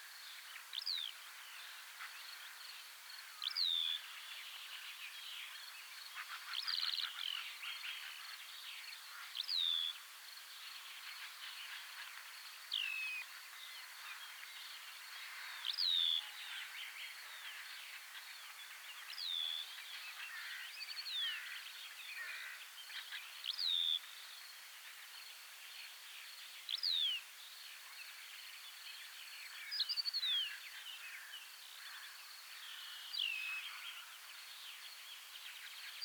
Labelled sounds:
Eurasian Skylark (Alauda arvensis)